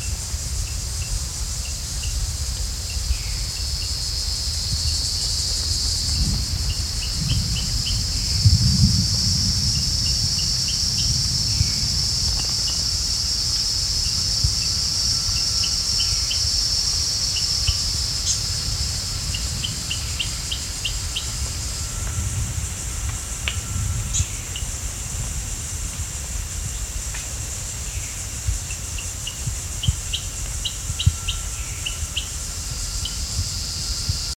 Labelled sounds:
Eared Pygmy Tyrant (Myiornis auricularis)
- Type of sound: call